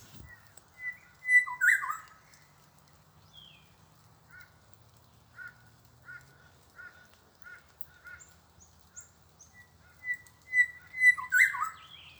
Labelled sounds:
Grey Shrikethrush (Colluricincla harmonica)
- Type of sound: song
- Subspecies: harmonica
- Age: juvenile
- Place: Aspley, Brisbane City, Queensland, Australia
- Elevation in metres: 30
- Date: 2019-10-12 05:42